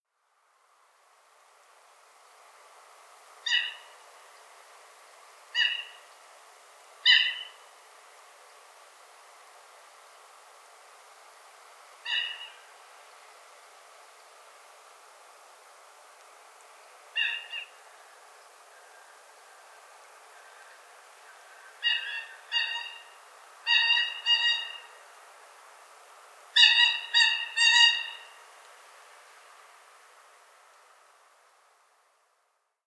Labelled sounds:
Eurasian Coot (Fulica atra)
- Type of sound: flight call
- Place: Ten Boer, Ten Boer, Groningen, Netherlands
- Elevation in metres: 0
- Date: 2018-03-10 03:07